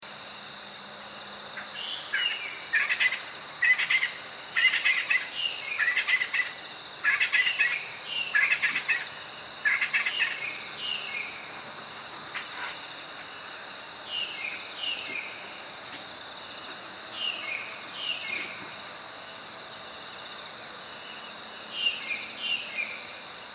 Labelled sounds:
Natal Spurfowl (Pternistis natalensis)
- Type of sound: song
- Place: Polokwane Game Reserve, Polokwane, Limpopo, South Africa
- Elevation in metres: 1300
- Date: 2019-10-30 04:37